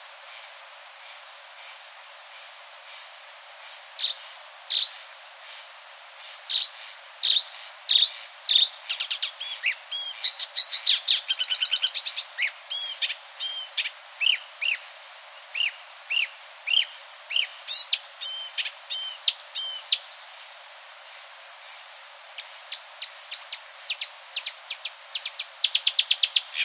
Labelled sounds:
Marsh Warbler (Acrocephalus palustris)